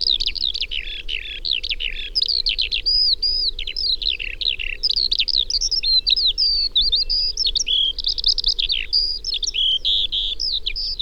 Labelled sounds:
Eurasian Skylark (Alauda arvensis)
- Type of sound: song